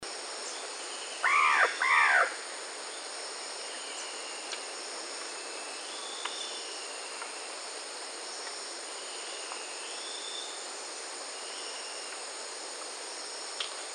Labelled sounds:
Small Crow (Corvus samarensis)
- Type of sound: call
- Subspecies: samarensis
- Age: adult
- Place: Near waterfall trail, Samar National Park, Eastern Visayas, Philippines
- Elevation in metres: 190
- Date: 2020-02-22 07:46